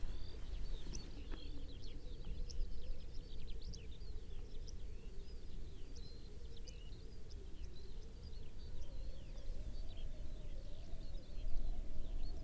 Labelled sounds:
Corn Bunting (Emberiza calandra)
- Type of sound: call
- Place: Ryedale District (near West Lutton), North Yorkshire, England, United Kingdom
- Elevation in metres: 110
- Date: 2022-06-09 07:14